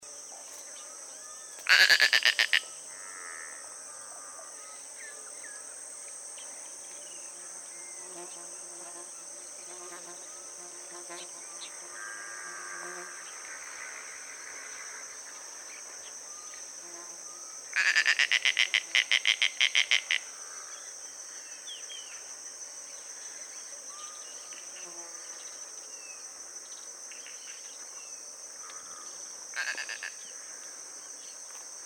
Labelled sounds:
Snail Kite (Rostrhamus sociabilis)
- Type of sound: call
- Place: Miranda, MS. Refúgio da Ilha, Brazil
- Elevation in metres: 110
- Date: 2013-10-11 16:20